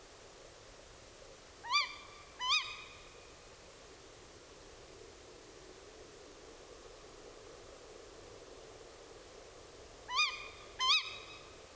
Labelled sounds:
Tawny Owl (Strix aluco)
- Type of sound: duet